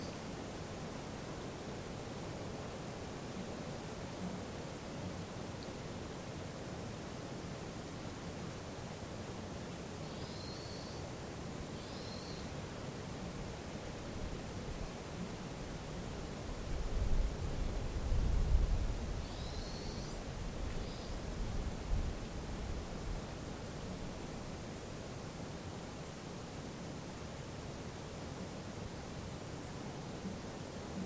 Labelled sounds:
White-banded Tyrannulet (Mecocerculus stictopterus)
- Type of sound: song
- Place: PNN Chingaza, sector Palacio, Colombia
- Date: 2005-07-05 9:01
- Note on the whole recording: very far